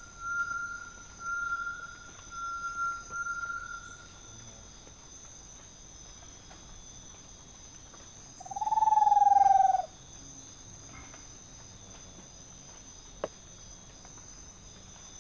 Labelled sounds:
Choco Screech Owl (Megascops centralis)